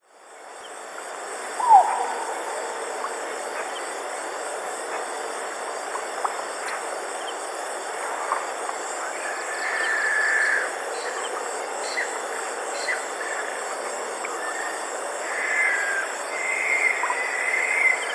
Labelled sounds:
Collared Scops Owl (Otus lettia)
- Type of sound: song
- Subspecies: lettia
- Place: Wat Pa Doi Pha Kham, Wiang Kaen District, Chiang Rai, Thailand
- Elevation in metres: 500
- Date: 2023-08-17 19:30